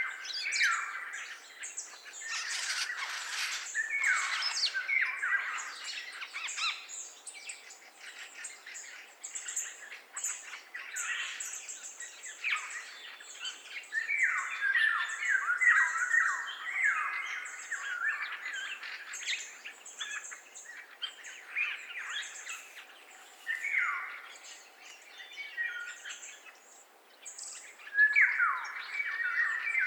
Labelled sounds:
Eurasian Golden Oriole (Oriolus oriolus)